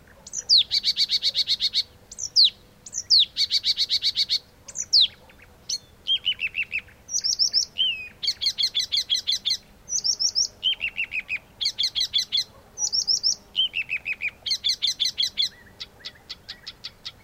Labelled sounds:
Blyth's Reed Warbler (Acrocephalus dumetorum)
- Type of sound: song